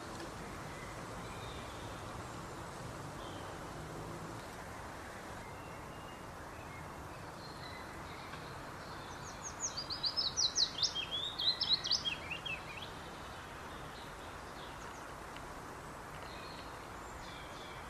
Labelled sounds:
Willow Warbler (Phylloscopus trochilus)
- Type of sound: song